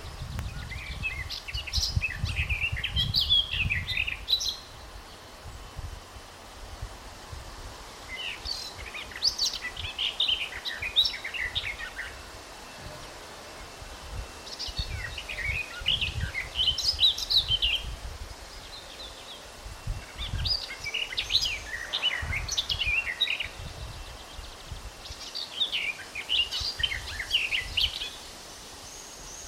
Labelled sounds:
Garden Warbler (Sylvia borin)
- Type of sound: song